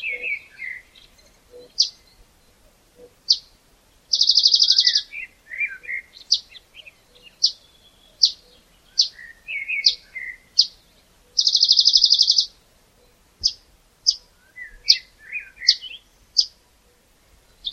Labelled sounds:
Eastern Bonelli's Warbler (Phylloscopus orientalis)